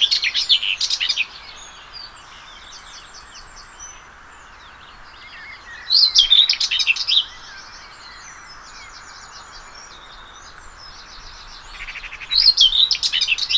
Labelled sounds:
Common Whitethroat (Curruca communis)
- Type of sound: song